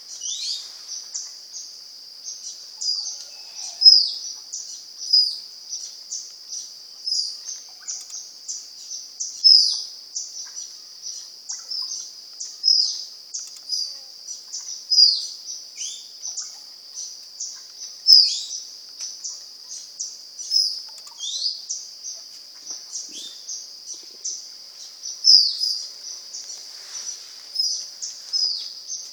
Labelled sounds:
Crimson-collared Tanager (Ramphocelus sanguinolentus)
- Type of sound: call